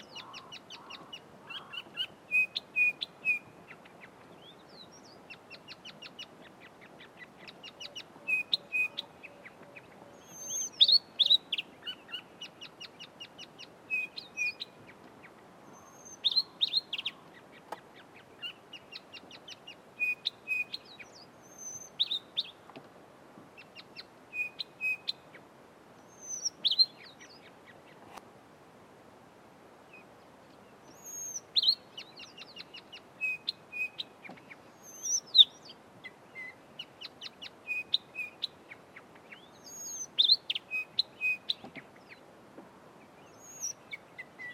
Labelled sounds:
Chestnut-vented Warbler (Curruca subcoerulea)
- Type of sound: song